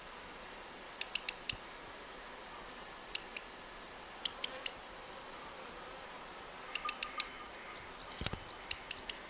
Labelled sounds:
Black Redstart (Phoenicurus ochruros)
- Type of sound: alarm call, call
- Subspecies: gibraltariensis
- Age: adult
- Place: Staldenried, Visp, Wallis, Switzerland
- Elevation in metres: 2000
- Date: 2020-07-28 06:15
- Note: adult (incl 2cy) female type bird